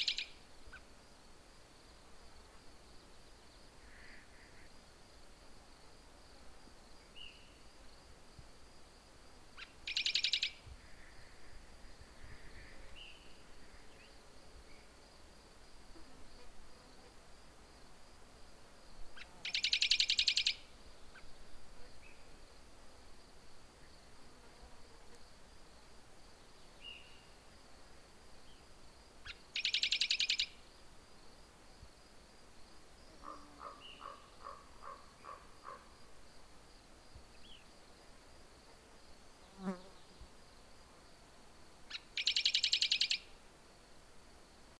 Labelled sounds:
Canyon Towhee (Melozone fusca)
- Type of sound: song